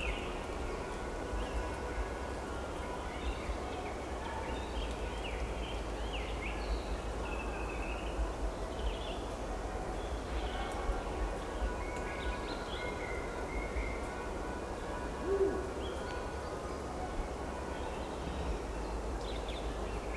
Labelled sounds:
Ural Owl (Strix uralensis)